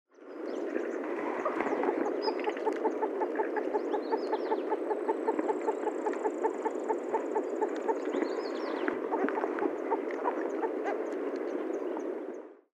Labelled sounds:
Snow Pigeon (Columba leuconota)